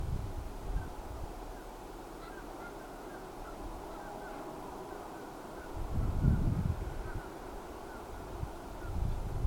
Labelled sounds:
Common Scoter (Melanitta nigra)
- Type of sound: flight call
- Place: Rushcliffe District (near East Bridgford), Nottinghamshire, England, United Kingdom
- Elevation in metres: 50
- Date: 2018-03-22 01:30